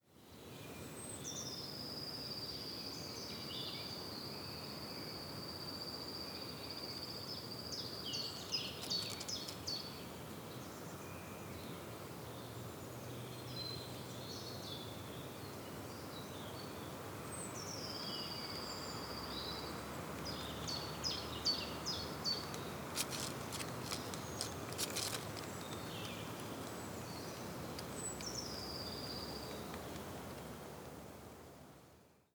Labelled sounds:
Eurasian Blue Tit (Cyanistes caeruleus)
- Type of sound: alarm call
- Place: Naturpark Stromberg-Heuchelberg, Baden-Württemberg, Germany
- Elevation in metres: 400
- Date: 2020-03-27 16:11
- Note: Unattended recording from frequently used forest track in mixed forest. High-pass filter 75 Hz 48 dB , 400 Hz 6 dB, Volume +5 dB. Equipment: Sony PCM-D100. Extract of XC555704. Not exact location due to conservation. Under the wings of Northern Goshawk - Soundscapes